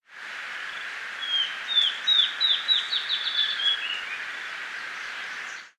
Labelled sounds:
Dot-winged Antwren (Microrhopias quixensis)